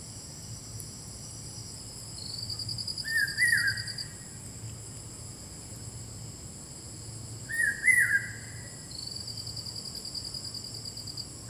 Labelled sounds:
Common Hawk-Cuckoo (Hierococcyx varius)
- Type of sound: call
- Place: IIT Madras, Chennai, Tamil Nadu, India
- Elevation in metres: 10
- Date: 2017-12-15 04:30